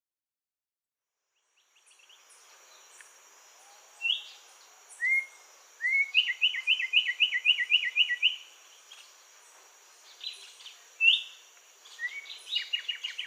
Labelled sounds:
Black-striped Sparrow (Arremonops conirostris)
- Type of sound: song
- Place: Spa ambiental los Alpes, El Totumo, Ibagué, Tolima, Colombia
- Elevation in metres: 950
- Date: 2017-07-18 07:59